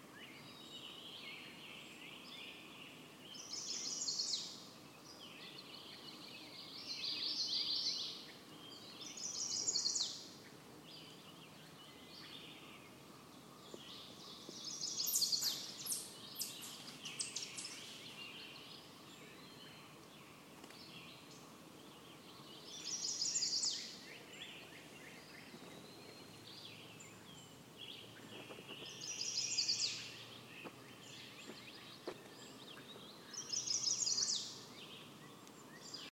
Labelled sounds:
Chestnut-sided Warbler (Setophaga pensylvanica)
- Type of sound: song